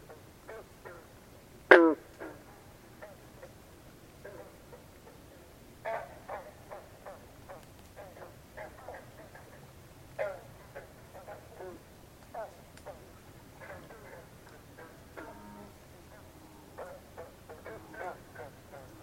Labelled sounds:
Bronze Frog (Aquarana clamitans)
- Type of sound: advertisement call